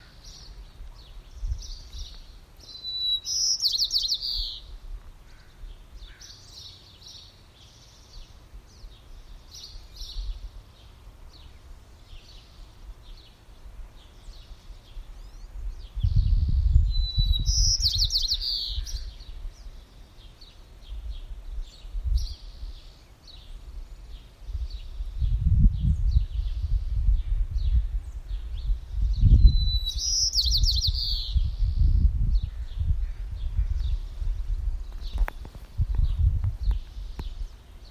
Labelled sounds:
White-crowned Sparrow (Zonotrichia leucophrys)
- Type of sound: song
- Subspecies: pugetensis
- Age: adult
- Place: Stanwood, Snohomish County, Washington, United States
- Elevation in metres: 20
- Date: 2021-04-25 07:42
- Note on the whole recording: Recorded with Voice Record Pro on iPhone7, normalized to -3dB and converted to mp3. Beginning and end trimmed to remove noises by the recordist but otherwise no modifications. WCSP was singing from the power line along a quiet dead-end street lined with deciduous and coniferous trees along the shore of Puget Sound